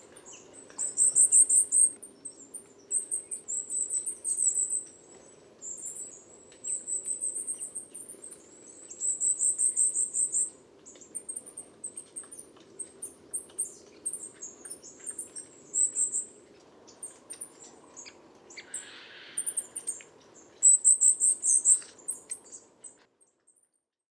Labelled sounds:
Goldcrest (Regulus regulus)
- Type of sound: call
- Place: Massingy-lès-Vitteaux, Côte-d'Or, Bourgogne-Franche-Comté, France
- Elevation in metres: 500
- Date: 2020-03-29 08:15